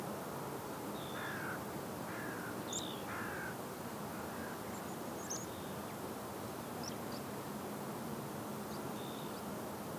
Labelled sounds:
Great Grey Shrike (Lanius excubitor)
- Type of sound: call
- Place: Arrondissement Antwerpen (near Kalmthout), Antwerp, Flanders, Belgium
- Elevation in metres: 20
- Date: 2021-10-29 10:00